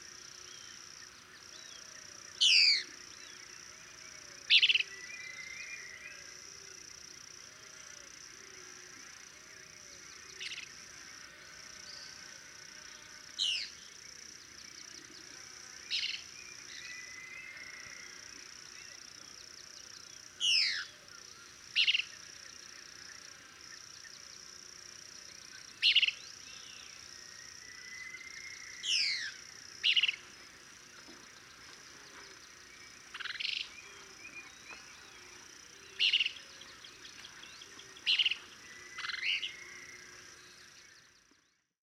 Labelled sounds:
Plain-crested Elaenia (Elaenia cristata)
- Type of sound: song